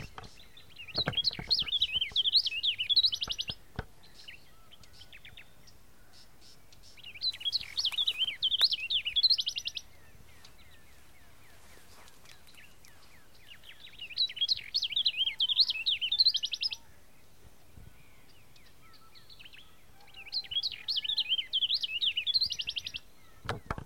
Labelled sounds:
Swamp Grass Babbler (Laticilla cinerascens)
- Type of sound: song
- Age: adult
- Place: Guwahati, Sunchali, Assam, India
- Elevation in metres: 50
- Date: 2020-11-29 07:00
- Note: spotted and recorded from floodplains of Brahmaputra river, Assam,India.. it was a shy bird calling from a patch of grassland